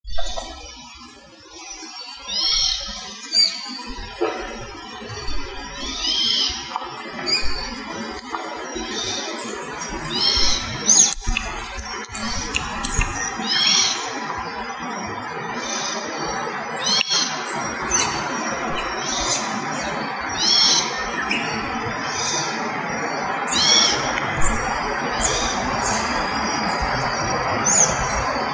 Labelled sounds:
Orange-billed Nightingale-Thrush (Catharus aurantiirostris)
- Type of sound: call
- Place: Libano, Tolima, Colombia
- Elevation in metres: 1500
- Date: 2013-03-01 17:30